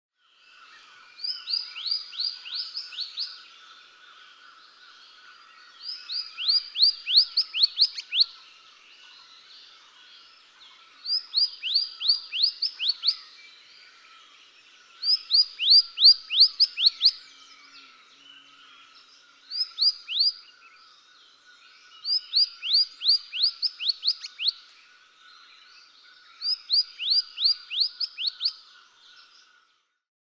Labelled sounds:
Scarlet Minivet (Pericrocotus speciosus)
- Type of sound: song
- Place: Sattal, Nainital, Uttarakhand, India
- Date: 2019-04-15 06:30